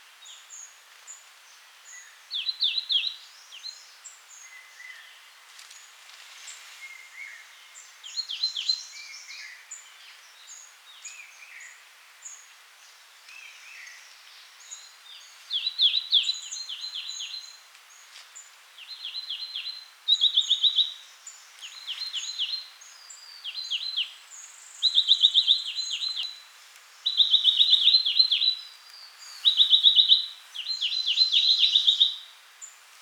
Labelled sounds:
Green Shrike-babbler (Pteruthius xanthochlorus)
- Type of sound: song